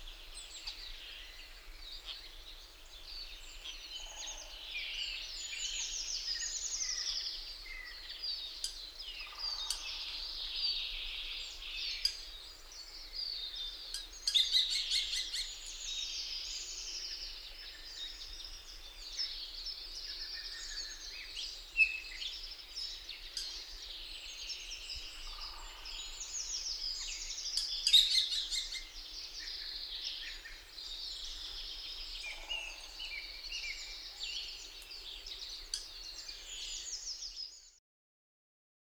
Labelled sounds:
Common Starling (Sturnus vulgaris)